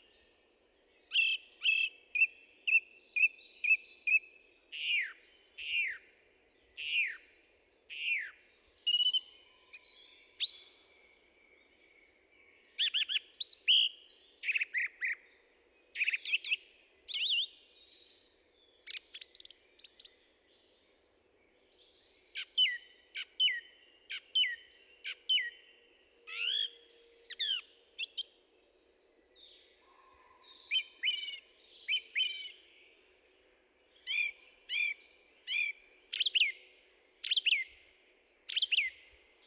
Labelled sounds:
Song Thrush (Turdus philomelos)
- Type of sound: song